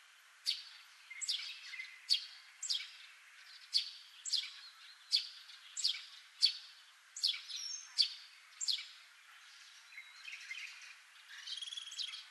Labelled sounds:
Eurasian Tree Sparrow (Passer montanus)